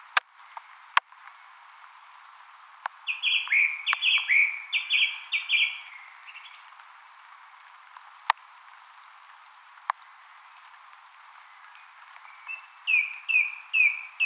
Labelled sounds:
Song Thrush (Turdus philomelos)
- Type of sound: song